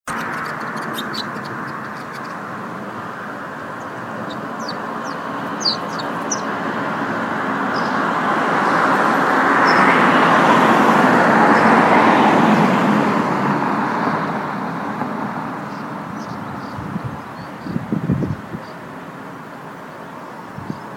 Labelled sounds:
Common House Martin (Delichon urbicum)
- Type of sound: call
- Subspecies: urbicum
- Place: Hertford Regional College (Stop A) (near Ware), Hertfordshire, England, United Kingdom
- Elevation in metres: 30
- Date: 2018-07-14 11:30
- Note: Several birds calling from nests on a building beside a busy road and in flight